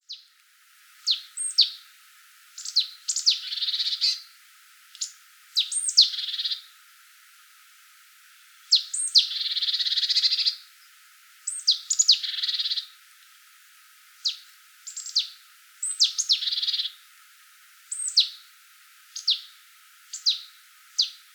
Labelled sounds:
Marsh Tit (Poecile palustris)
- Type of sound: call
- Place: Germany Heide-Ruesdorfer Moor, Dithmarschen, Schleswig-Holstein, Germany
- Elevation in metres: 0
- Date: 2013-03-12 17:33